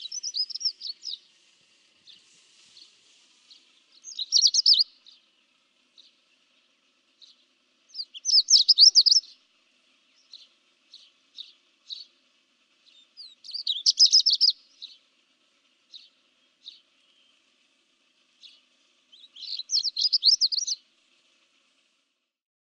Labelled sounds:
Hodgson's Redstart (Phoenicurus hodgsoni)
- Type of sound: song